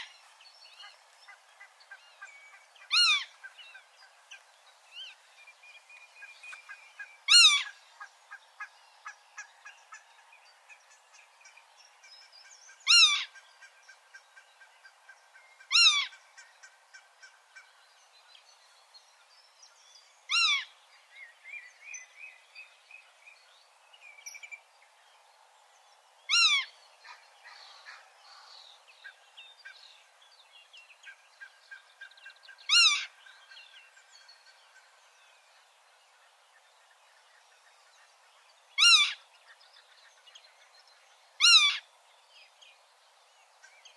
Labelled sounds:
Black-tailed Godwit (Limosa limosa)